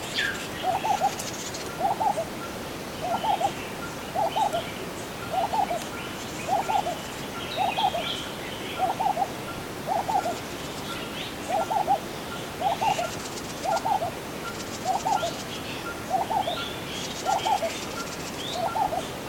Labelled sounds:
Vinaceous Dove (Streptopelia vinacea)
- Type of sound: song
- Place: Kataba1 (near Kafountine), Bignona, Ziguinchor Region, Senegal
- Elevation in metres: 10
- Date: 2023-12-12 08:00